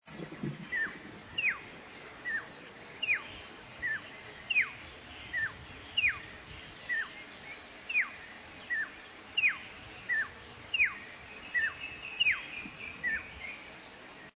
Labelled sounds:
Rosy Thrush-tanager (Rhodinocichla rosea)
- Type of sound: song
- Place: El Valle de Antón, Antón, Provincia de Coclé, Panama
- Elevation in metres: 600
- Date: 1987-01-29 08:00
- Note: Song fragment, bird perched in undergrowth